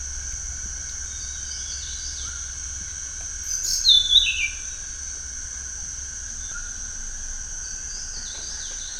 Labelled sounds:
Hainan Blue Flycatcher (Cyornis hainanus)
- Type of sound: song
- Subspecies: hainanus
- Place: Nonggang Natural Reserve, Guangxi, China
- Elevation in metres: 240
- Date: 2017-05-05 07:30